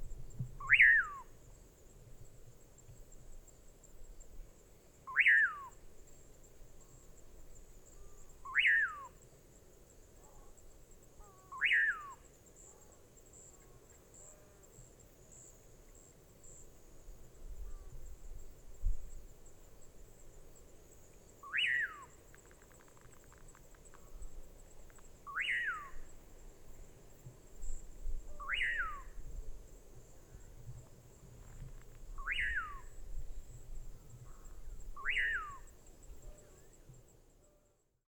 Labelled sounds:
Pauraque (Nyctidromus albicollis)
- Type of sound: call